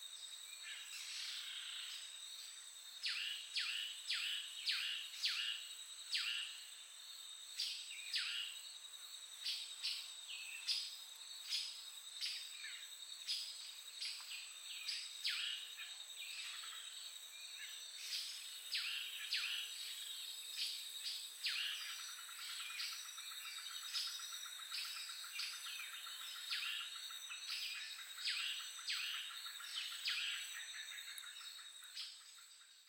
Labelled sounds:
Red-eyed Puffback (Dryoscopus senegalensis)
- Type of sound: call